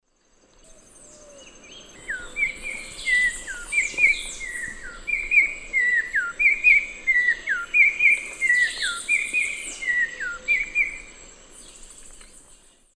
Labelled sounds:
Yellow-tailed Oriole (Icterus mesomelas)
- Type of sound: song
- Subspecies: taczanowskii
- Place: Manabí: Río Ayampe, Ecuador
- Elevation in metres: 50